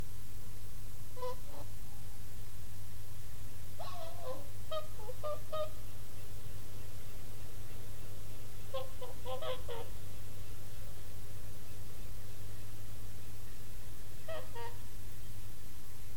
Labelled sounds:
Whooper Swan (Cygnus cygnus)
- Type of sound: flight call, nocturnal flight call
- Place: Great Britain (near Hunmanby), North Yorkshire, England, United Kingdom
- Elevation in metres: 60
- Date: 2021-10-23 03:45